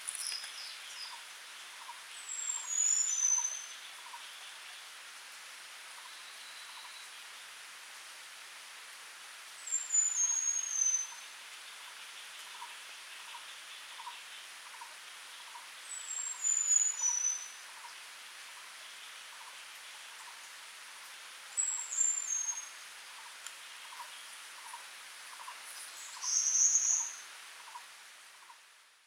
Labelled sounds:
Small Niltava (Niltava macgrigoriae)
- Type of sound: song